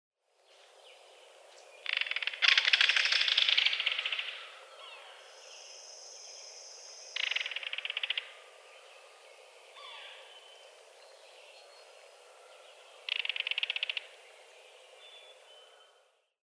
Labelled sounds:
Belted Kingfisher (Megaceryle alcyon)
- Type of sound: flight call
- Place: Road 2182, Nicolet National Forest (north of Argonne), Wisconsin, United States
- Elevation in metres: 500
- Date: 2011-05-25 05:51